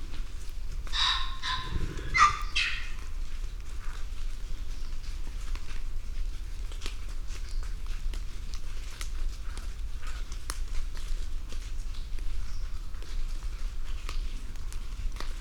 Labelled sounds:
Common Pheasant (Phasianus colchicus)